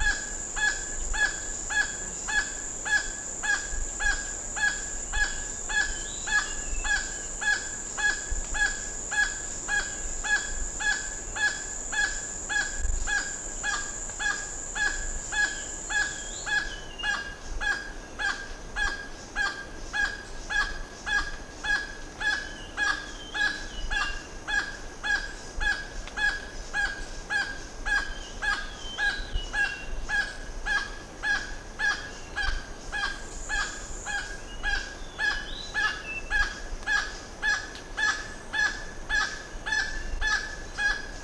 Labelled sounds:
Crimson-rumped Toucanet (Aulacorhynchus haematopygus)
- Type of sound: song